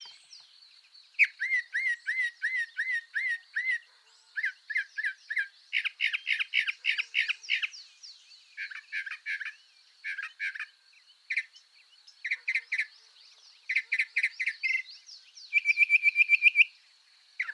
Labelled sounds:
Northern Mockingbird (Mimus polyglottos)
- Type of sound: imitation, song, mimicry/imitation
- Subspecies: polyglottos
- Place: San Pablo Etla, San Pablo Etla, Oaxaca, Mexico
- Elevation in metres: 1700
- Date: 2021-07-06 07:00